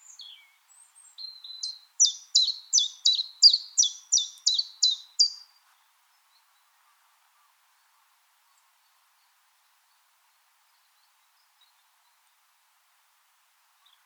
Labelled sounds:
Common Chiffchaff (Phylloscopus collybita)
- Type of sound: song